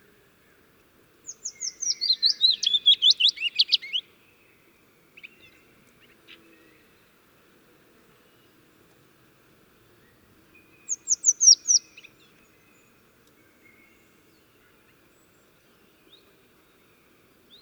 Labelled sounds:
Willow Warbler (Phylloscopus trochilus)
- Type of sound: song